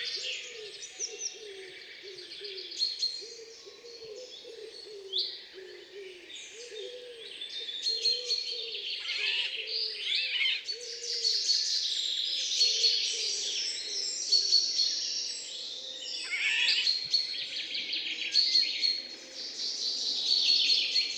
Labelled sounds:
Eurasian Golden Oriole (Oriolus oriolus)